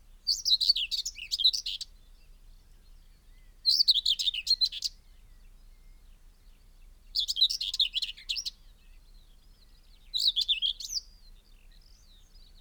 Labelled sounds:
Common Whitethroat (Curruca communis)
- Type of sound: song